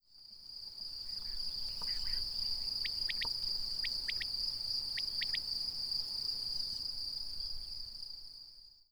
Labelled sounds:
Common Quail (Coturnix coturnix)
- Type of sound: call
- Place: Valle Castellana, TE, Italy
- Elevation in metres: 1400
- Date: 2020-06-26 16:00
- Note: Mountain pasture